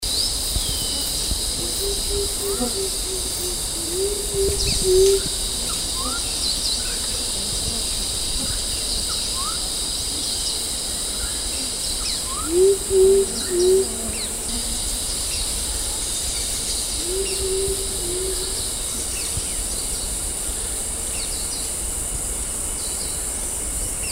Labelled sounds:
Black-throated Coucal (Centropus leucogaster)
- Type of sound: song
- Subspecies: leucogaster
- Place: Aboabo, Kakum National Park, Ghana
- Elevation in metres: 100
- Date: 2010-03-05
- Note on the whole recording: Several birds calling together along the jeep track at Aboabo